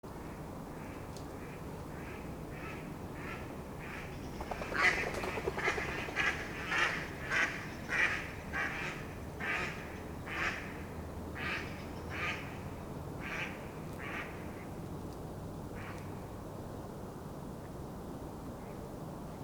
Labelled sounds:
Mallard (Anas platyrhynchos)
- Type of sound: flight call
- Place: Cheboksary, gorod Cheboksary, Chuvash Republic, Russian Federation
- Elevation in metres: 160
- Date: 2019-09-03 04:00